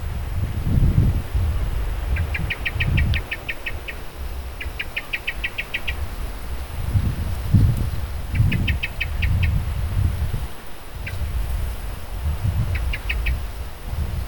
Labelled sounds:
Common Blackbird (Turdus merula)
- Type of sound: call